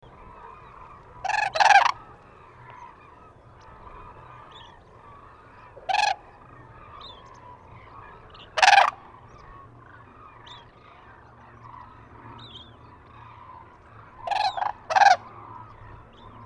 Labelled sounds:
White-naped Crane (Antigone vipio)
- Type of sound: call
- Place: Arasaki Crane Center, Kagoshima Prefecture, Japan
- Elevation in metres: 0
- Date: 2013-12-20 14:20
- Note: natural vocalizations; calls from a pair of birds perched in an open field. Presumably a male/female pair